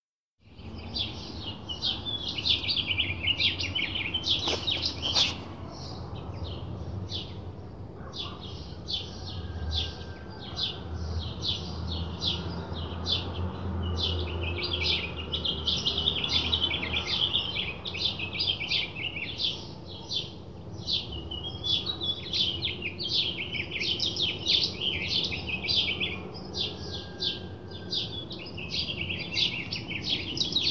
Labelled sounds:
House Finch (Haemorhous mexicanus)
- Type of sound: song
- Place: Morelia, Morelia, Michoacán, Mexico
- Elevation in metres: 1900
- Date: 2017-03-18 17:30
- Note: Cantando en la punta de un árbol a una altura aprox de 5m. Zona urbana